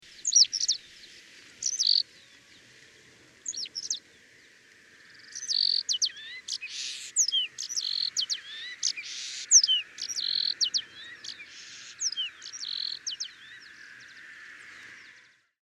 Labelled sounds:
Hellmayr's Pipit (Anthus hellmayri)
- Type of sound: song
- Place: El Infiernillo pass north of Tafi del Valle, Tucuman, Argentina
- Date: 2013-10-12 09:00